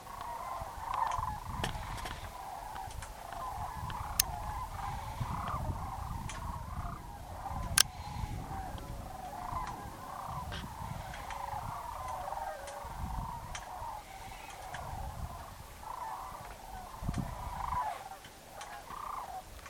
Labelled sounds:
Sandhill Crane (Antigone canadensis)
- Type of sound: flight call
- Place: Goose Pond FWA, Greene Co, Indiana, United States
- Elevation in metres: 140
- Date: 2022-01-26 13:27
- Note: Large flocks totaling more than 300 birds encountered in this vast wildlife area. Many birds seen in a field and many more birds seen and heard throughout the area in flight